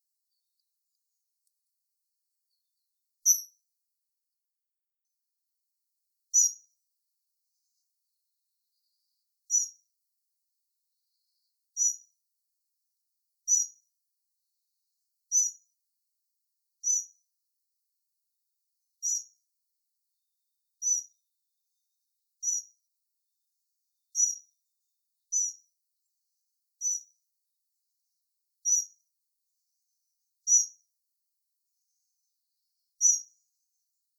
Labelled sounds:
Dunnock (Prunella modularis)
- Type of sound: call